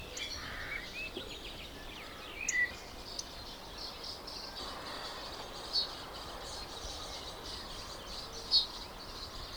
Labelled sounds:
Yellowhammer (Emberiza citrinella)
- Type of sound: call
- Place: Gedser, Danmarksgade, Denmark
- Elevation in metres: 8
- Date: 2017-05-21 07:31
- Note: Slightly edited in Audition - cut out noise and or 'empty' areas - so one could say it is truncated (distance btw calls not natural)